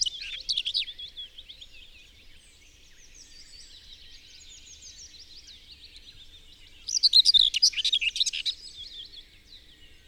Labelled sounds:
Common Whitethroat (Curruca communis)
- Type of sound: song